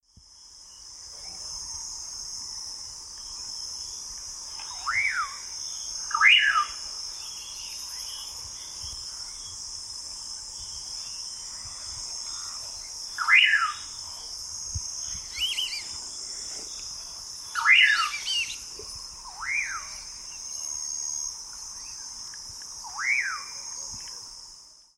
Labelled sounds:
Pauraque (Nyctidromus albicollis)
- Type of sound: song
- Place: Los Llanos, Apure, Venezuela
- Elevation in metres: 90
- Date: 2010-01-19 00:00